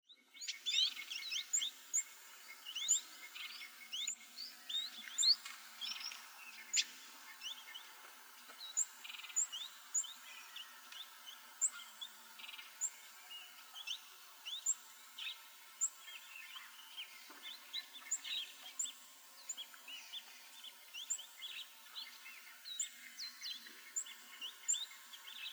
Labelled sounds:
Red-billed Firefinch (Lagonosticta senegala)
- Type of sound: call, song
- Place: Ruaha National Park, Iringa, Tanzania
- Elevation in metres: 800
- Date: 2011-11-01 06:07
- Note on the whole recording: Small flock of birds foraging on the ground near cover